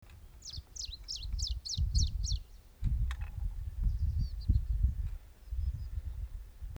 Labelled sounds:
Smoky Warbler (Phylloscopus fuligiventer)
- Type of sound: song
- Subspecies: weigoldi
- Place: Rubber Mountains, Hainan, Qinghai, China
- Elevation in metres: 3556
- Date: 2014-08-01 10:00